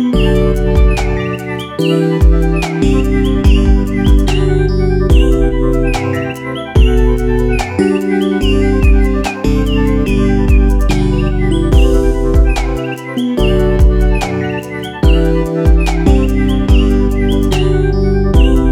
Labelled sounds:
Baltimore Oriole (Icterus galbula)
- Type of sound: song